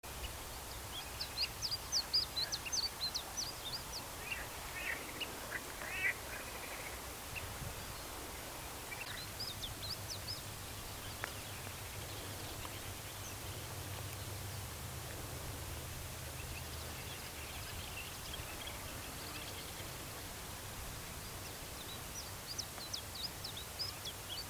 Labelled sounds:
Common Chiffchaff (Phylloscopus collybita)
- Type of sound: song
- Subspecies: tristis
- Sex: male
- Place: Karaulbazar District, Bukhara Province, Uzbekistan
- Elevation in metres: 220
- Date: 2014-05-08 16:00